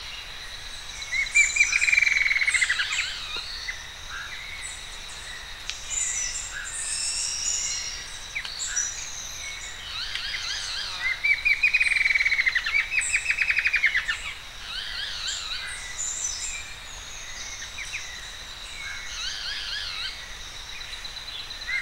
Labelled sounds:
Rufous-margined Antwren (Herpsilochmus rufimarginatus)
- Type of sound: song
- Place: Boa Nova humid area, Bahia, Brazil
- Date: 2004-02-06 09:00
- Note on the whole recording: ID certainty 100%. (Archiv. tape 309 side A track 14 seq. A)